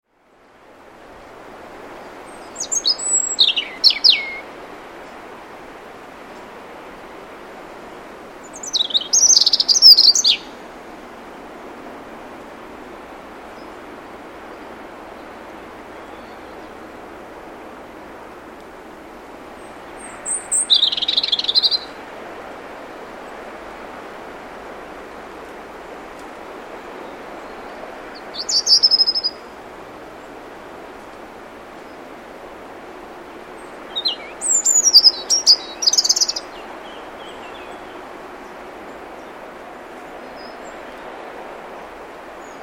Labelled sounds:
European Robin (Erithacus rubecula)
- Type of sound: song
- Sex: male
- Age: adult
- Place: Praia de Broña, Outes, A Coruña, Galicia, Spain
- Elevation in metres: 10
- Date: 2021-03-12 19:00
- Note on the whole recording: HPF 300